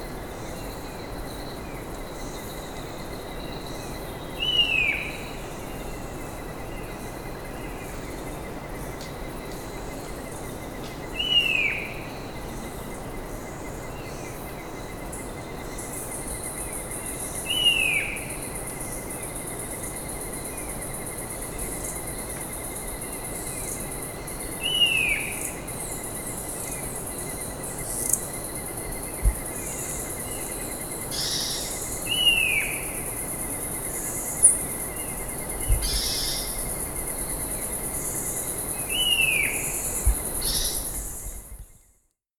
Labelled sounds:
Ocellated Tapaculo (Acropternis orthonyx)
- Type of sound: call